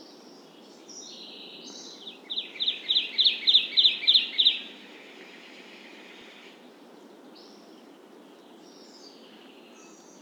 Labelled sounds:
Kentucky Warbler (Geothlypis formosa)
- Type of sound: song